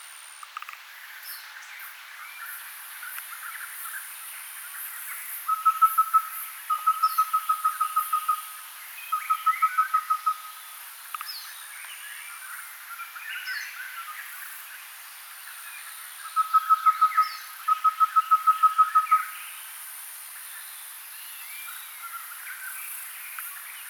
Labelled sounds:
Yellow-throated Tinkerbird (Pogoniulus subsulphureus)
- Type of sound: song